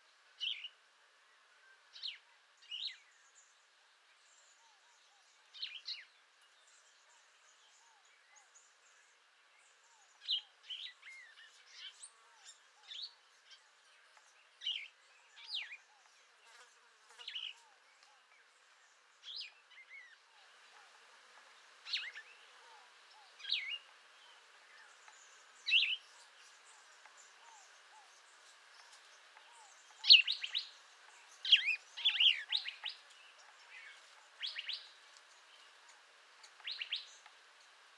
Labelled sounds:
Plumbeous Vireo (Vireo plumbeus)
- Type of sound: song